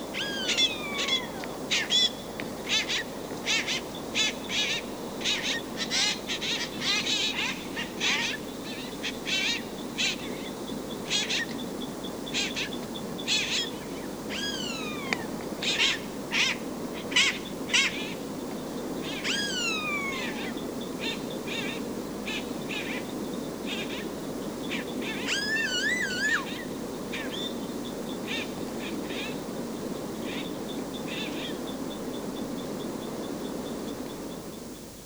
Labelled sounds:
Southern Mountain Cacique (Cacicus chrysonotus)
- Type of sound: call